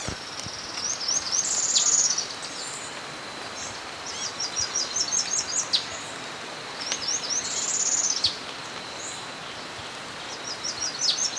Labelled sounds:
Tropical Parula (Setophaga pitiayumi)
- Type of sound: song
- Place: Ubatuba - Pica Pau area, Sao Paulo, Brazil
- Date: 2004-07-25 08:15
- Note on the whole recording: ID certainty 100%. (Archiv. tape 324 side A track 4 seq. A)